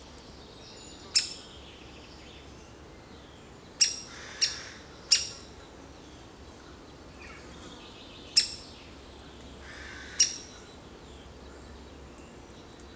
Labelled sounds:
Great Spotted Woodpecker (Dendrocopos major)